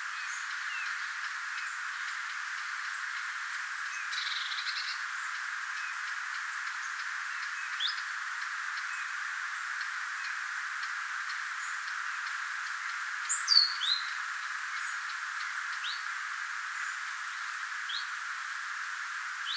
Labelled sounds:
Great Tit (Parus major)
- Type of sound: call